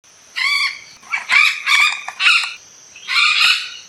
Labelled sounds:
Red-bellied Macaw (Orthopsittaca manilatus)
- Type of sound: flight call, song
- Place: Setor Samambaia, mata seca, perto da UFG-Agronomia, Goiânia-Goiás, Brazil
- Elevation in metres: 750
- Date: 2018-01-05 08:10